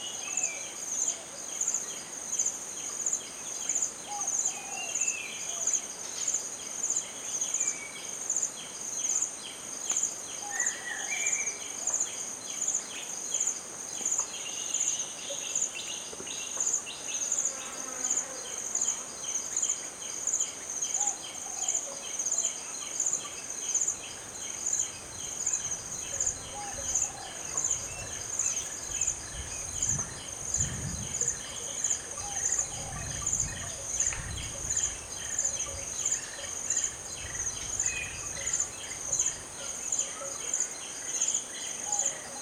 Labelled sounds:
Spotted Dove (Spilopelia chinensis)
- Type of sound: song